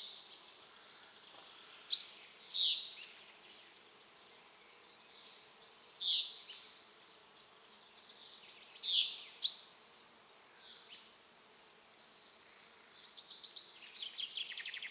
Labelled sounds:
Common Chaffinch (Fringilla coelebs)
- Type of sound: call